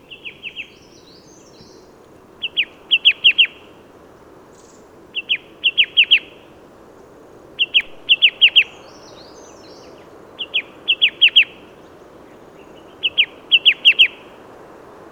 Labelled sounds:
Dalat Shrike-babbler (Pteruthius annamensis)
- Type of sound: song